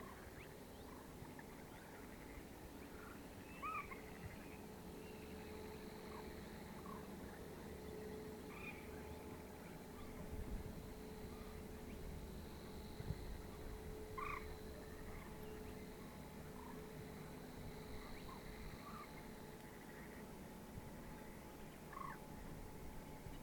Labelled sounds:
Spotted Crake (Porzana porzana)
- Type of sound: song
- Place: Arrondissement d'Abbeville (near Noyelles-sur-Mer), Somme, Hauts-de-France, France
- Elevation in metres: 0
- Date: 2021-06-23 01:44